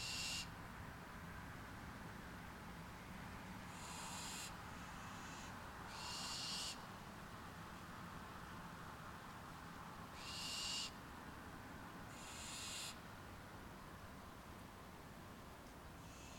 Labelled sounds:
Western Barn Owl (Tyto alba)
- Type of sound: begging call